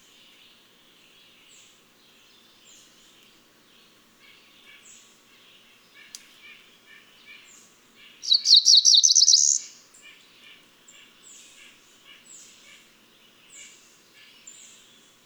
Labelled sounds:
Cerulean Warbler (Setophaga cerulea)
- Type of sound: song